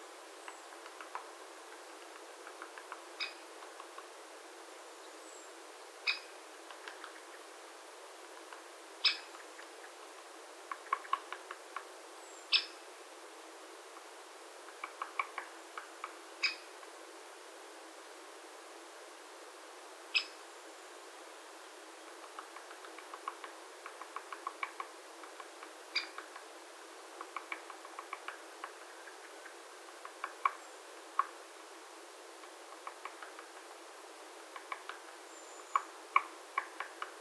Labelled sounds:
Great Spotted Woodpecker (Dendrocopos major)